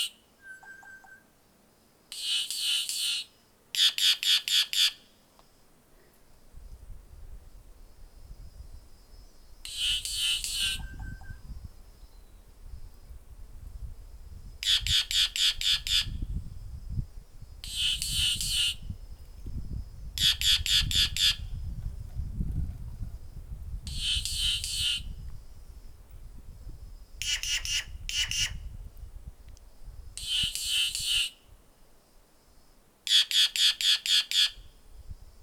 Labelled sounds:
Inca Jay (Cyanocorax yncas)
- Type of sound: alarm call